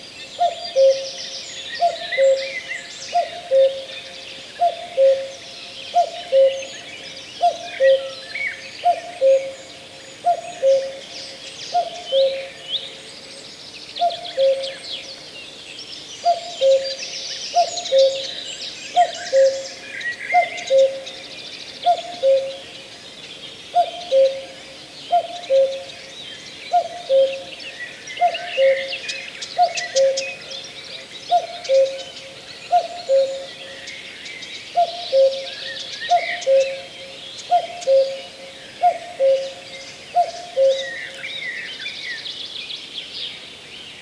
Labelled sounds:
Common Cuckoo (Cuculus canorus)
- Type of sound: song
- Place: Landkreis Vorpommern-Greifswald (near Mesekenhagen), Mecklenburg-Vorpommern, Germany
- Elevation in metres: 10
- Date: 2021-05-16 10:25